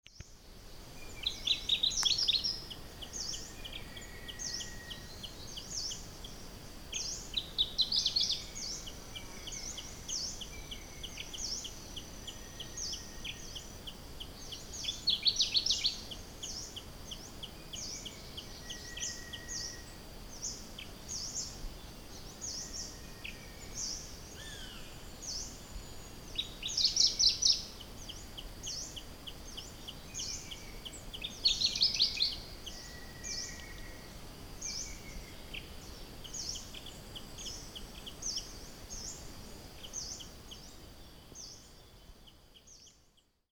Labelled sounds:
Grey-crowned Warbler (Phylloscopus tephrocephalus)
- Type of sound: call, song
- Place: Doi Chiang Dao, Den Ya Kat substation, Thailand
- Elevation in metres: 1500
- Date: 2014-10-30 06:40